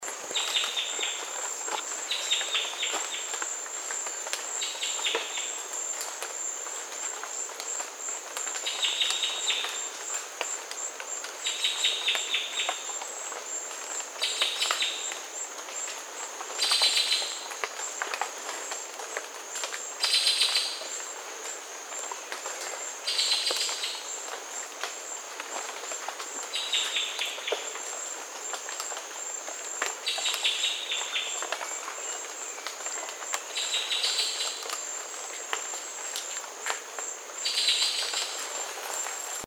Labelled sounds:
Cocoa Thrush (Turdus fumigatus)
- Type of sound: call
- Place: Foengoe Island, Coppename River, Suriname
- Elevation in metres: 60
- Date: 2011-03-06 16:55
- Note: Natural alarm call from an unseen bird, sitting about 2-4m up in tall primary forest on top of hill with heavy palm understory